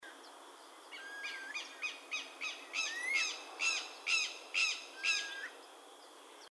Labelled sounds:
Southern Lapwing (Vanellus chilensis)
- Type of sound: call
- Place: Sao Francisco de Paula, ca 15km SW, Rio Grande do Sul, Brazil
- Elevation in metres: 450
- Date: 2006-11-07 20:00
- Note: Natural call from one of pair in pasture